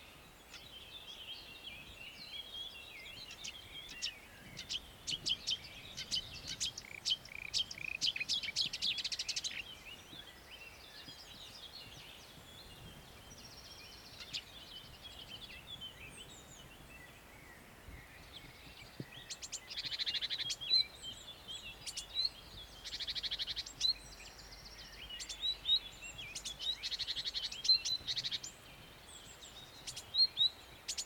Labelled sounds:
Marsh Warbler (Acrocephalus palustris)
- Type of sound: song